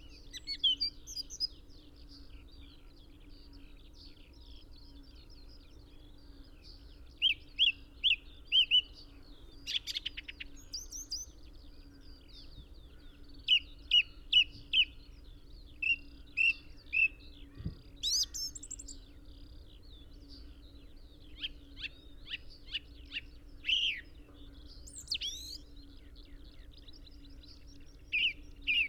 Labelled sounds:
Song Thrush (Turdus philomelos)
- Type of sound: song